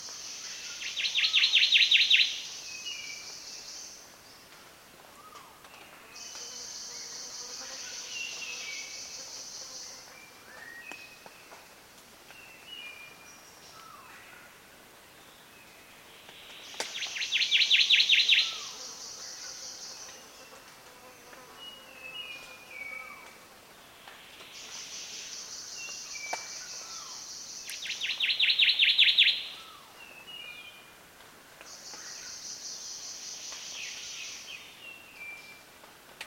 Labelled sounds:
Evergreen Forest Warbler (Bradypterus lopezi)
- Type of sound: song
- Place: Dibililo camp, Mafwemiro forest, Mpwapwa, Dodoma Region, Tanzania
- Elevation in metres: 1972
- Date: 2019-06-24 06:36